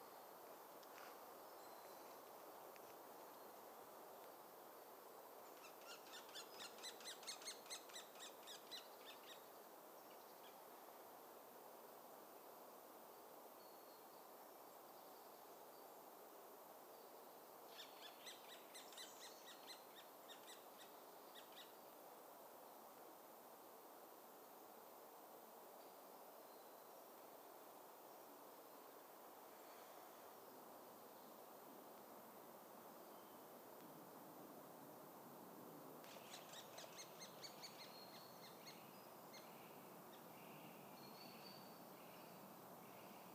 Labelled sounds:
Lesser Spotted Woodpecker (Dryobates minor)